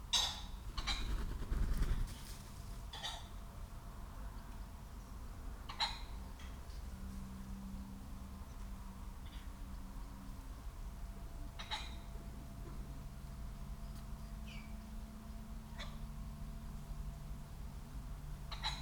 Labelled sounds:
Common Pheasant (Phasianus colchicus)
- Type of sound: call, flight call, wing beats
- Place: Ryedale District (near West Lutton), North Yorkshire, England, United Kingdom
- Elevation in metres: 100
- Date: 2017-11-04 16:40